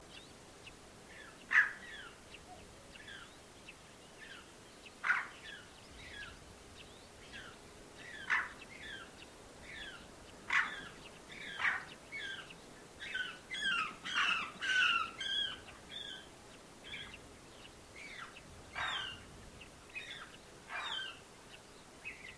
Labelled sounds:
Red-billed Chough (Pyrrhocorax pyrrhocorax)
- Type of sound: call
- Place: Baganuur, Ulaanbaatar, Mongolia
- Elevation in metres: 1300
- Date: 2017-05-30 18:00